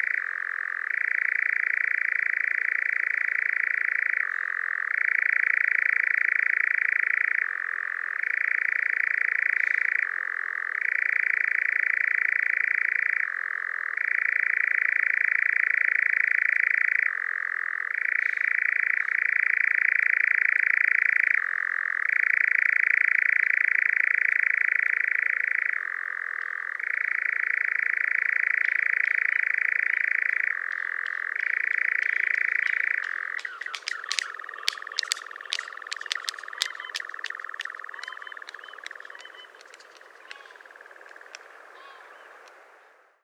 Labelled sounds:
European Nightjar (Caprimulgus europaeus)